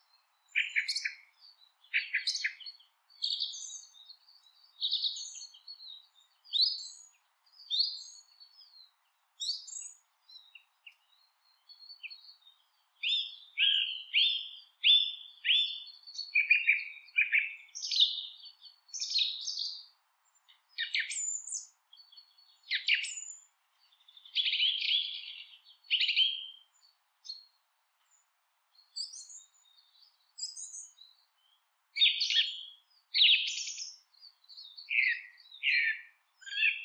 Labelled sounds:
Song Thrush (Turdus philomelos)
- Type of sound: song